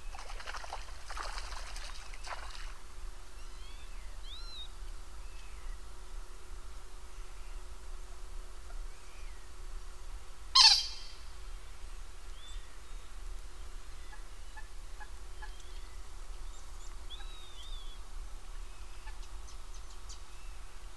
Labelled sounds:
Common Moorhen (Gallinula chloropus)
- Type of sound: call